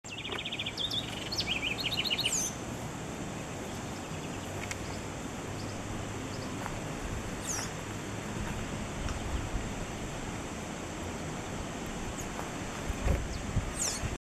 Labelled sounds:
House Wren (Troglodytes aedon)
- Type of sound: song
- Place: Andes Antioquia Ecoparque, Colombia
- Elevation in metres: 1200
- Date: 2013-09-08 16:30